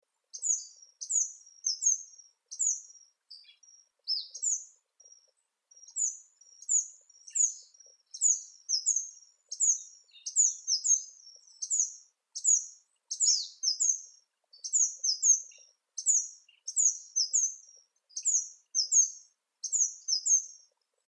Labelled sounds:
Chestnut-vented Conebill (Conirostrum speciosum)
- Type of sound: song
- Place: Paraíso do Tocantins, Tocantins, Brazil
- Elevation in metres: 300
- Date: 2018-05-08 06:00